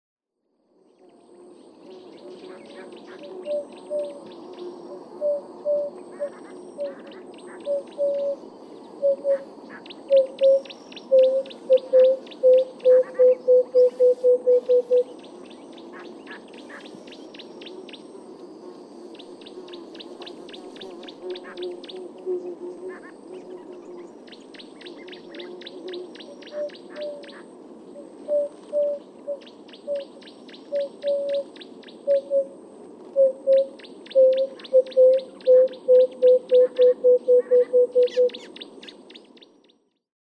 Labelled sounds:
Emerald-spotted Wood Dove (Turtur chalcospilos)
- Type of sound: song
- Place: Cheetah Inn area, Hoedspruit, Limpopo, South Africa
- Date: 2013-02-11 06:00